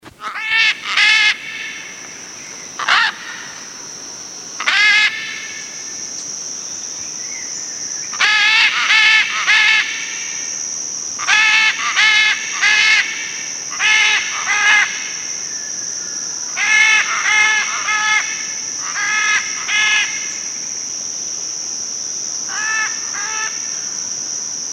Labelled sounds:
Military Macaw (Ara militaris)
- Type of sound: call
- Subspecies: militaris
- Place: Sucumbíos: Río Coca, Parroquia Simón Bolívar, 640 m, Ecuador
- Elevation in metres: 650
- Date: 2013-03-07
- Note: From perch